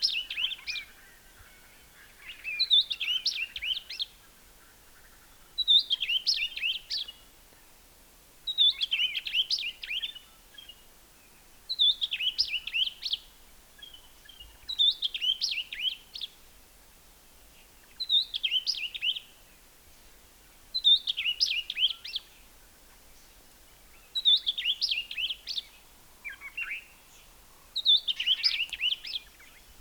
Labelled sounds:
White-browed Scrub Robin (Cercotrichas leucophrys)
- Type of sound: song